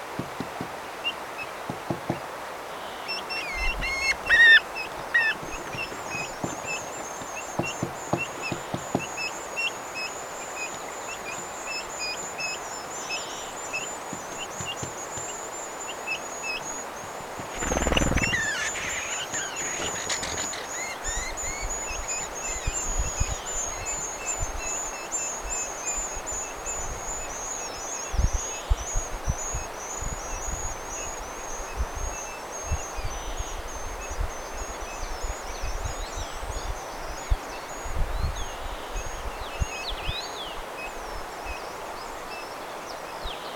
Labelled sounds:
Siberian Nuthatch (Sitta arctica)